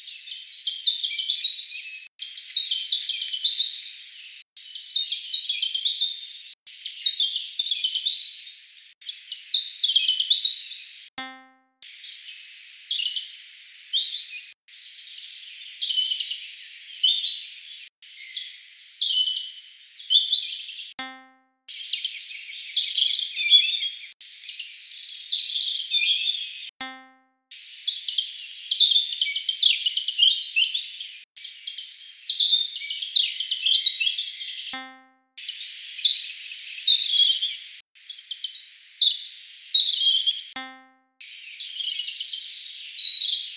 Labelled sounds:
European Robin (Erithacus rubecula)
- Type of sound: song
- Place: Riesewohld, Dithmarschen, Schleswig-Holstein, Germany
- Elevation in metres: 25
- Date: 2009-05-12
- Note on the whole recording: In mixed dedicuous forest. Here, only those strophes are documented which were repeated; the groups are divided by short metallic sounds. The whole recording (21 min) can be heared at XC94921